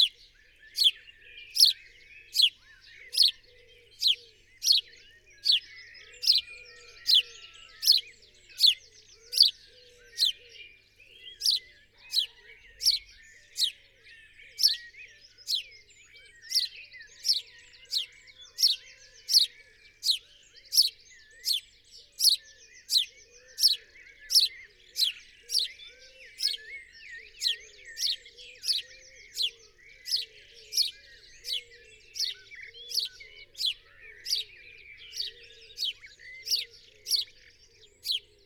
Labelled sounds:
House Sparrow (Passer domesticus)
- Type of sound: call